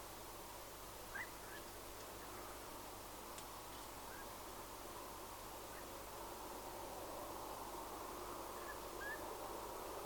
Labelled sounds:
Eurasian Curlew (Numenius arquata)
- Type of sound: nocturnal flight call